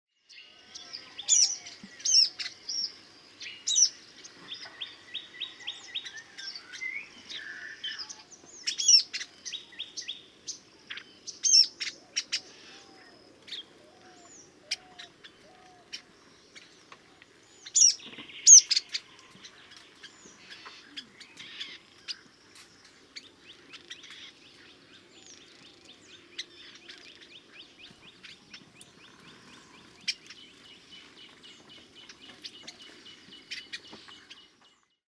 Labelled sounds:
Tawny-bellied Babbler (Dumetia hyperythra)
- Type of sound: call, song
- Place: Bundala Ramsar Wetland, Sri Lanka
- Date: 2016-03-27 7:00